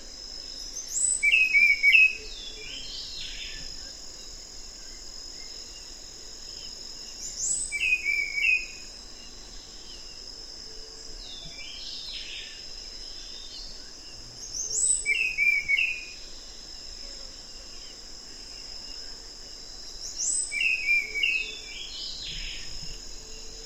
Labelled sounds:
White-breasted Wood Wren (Henicorhina leucosticta)
- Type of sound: song